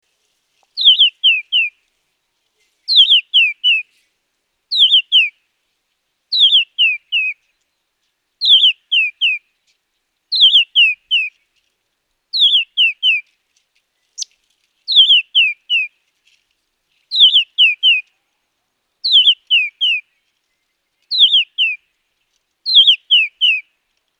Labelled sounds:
White-browed Scrub Robin (Cercotrichas leucophrys)
- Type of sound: song
- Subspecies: leucoptera
- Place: Melka Ghebdu, Ethiopia
- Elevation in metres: 1300
- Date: 2014-12-21 14:15